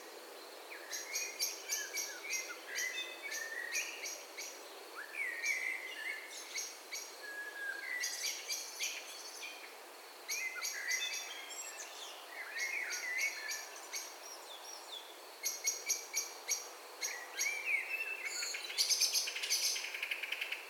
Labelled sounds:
Common Blackbird (Turdus merula)